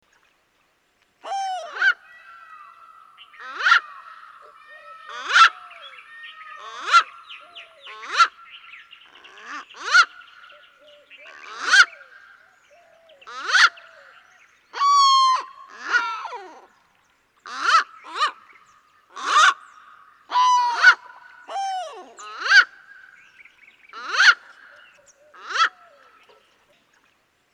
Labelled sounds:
Grey-headed Fish Eagle (Haliaeetus ichthyaetus)
- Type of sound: song
- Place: Udawalawe National Park, Sri Lanka
- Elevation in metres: 90
- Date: 2014-04-01 09:30
- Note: natural vocalization; duet from a pair of adult birds perched on a tall dead tree in the middle of a large pond surrounded by dense dry forest